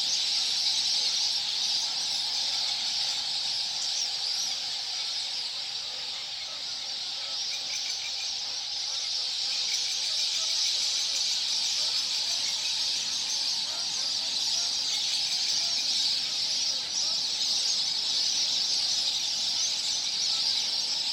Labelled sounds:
Plumed Whistling Duck (Dendrocygna eytoni)
- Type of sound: flight call